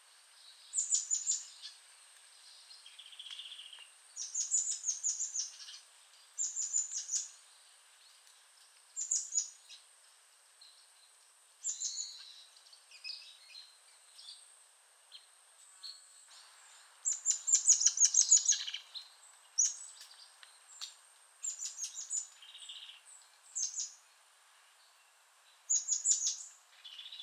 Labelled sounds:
Bridled Titmouse (Baeolophus wollweberi)